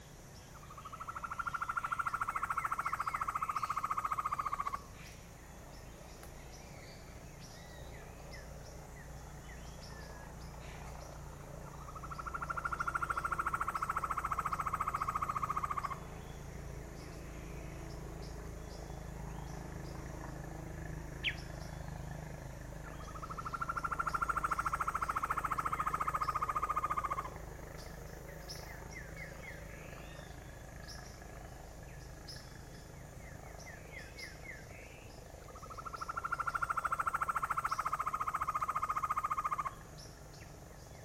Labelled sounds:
Masked Antpitta (Hylopezus auricularis)
- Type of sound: song
- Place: Puerto Hamburgo, Riberalta, Beni, Bolivia
- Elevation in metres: 155
- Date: 2011-09-17 07:03
- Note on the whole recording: Individual #7. Natural song. Distance to mic. 7m, 2m above ground